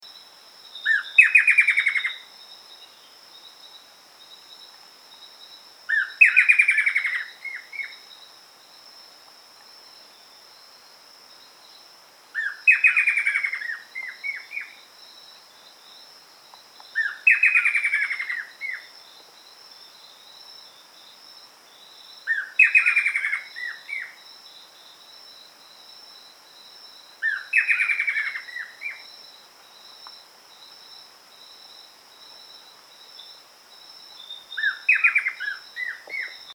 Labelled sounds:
Blackish Antbird (Cercomacroides nigrescens)
- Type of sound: song
- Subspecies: aequatorialis
- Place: Santa Cecilia, Paquisha, Zamora Chinchipe, Ecuador
- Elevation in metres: 1700
- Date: 2018-04-02